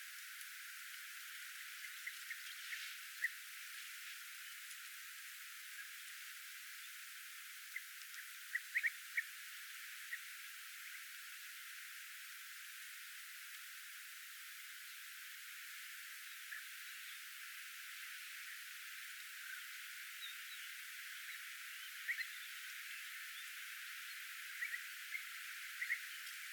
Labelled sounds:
European Bee-eater (Merops apiaster)
- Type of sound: call
- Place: Campo de Belchite (near Belchite), Zaragoza, Aragón, Spain
- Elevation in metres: 260
- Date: 2023-05-13 09:00